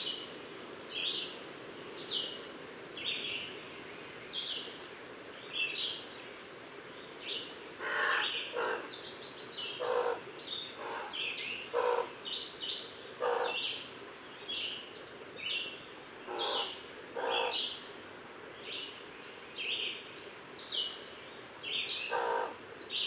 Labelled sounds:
Northern Raven (Corvus corax)